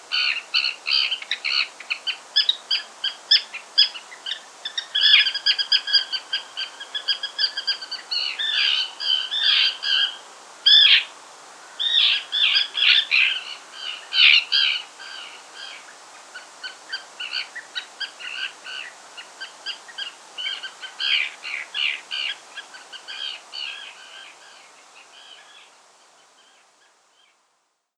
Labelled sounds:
Common Tern (Sterna hirundo)